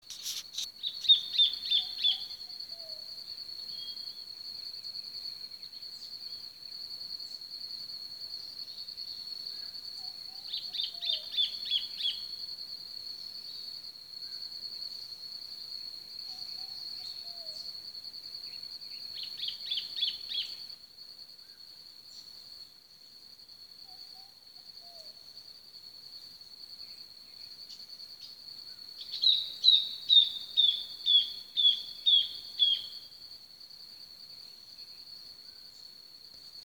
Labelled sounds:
Orange-eyed Thornbird (Phacellodomus erythrophthalmus)
- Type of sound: call
- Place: Poções, Bahia, Brazil
- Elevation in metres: 800
- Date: 2016-05-12 08:55